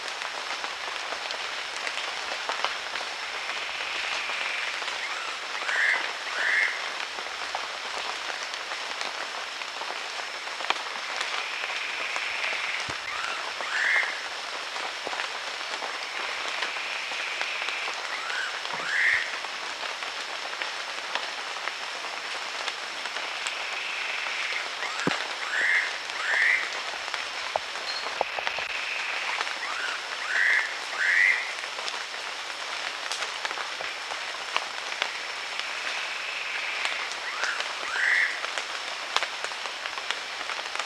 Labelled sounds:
Cryptic Treehunter (Cichlocolaptes mazarbarnetti)